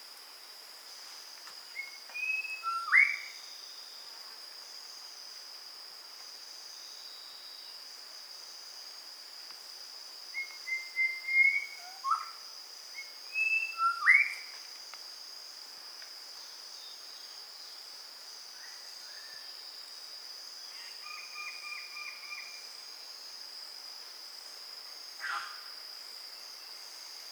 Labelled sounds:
Rusty Whistler (Pachycephala hyperythra)
- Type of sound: song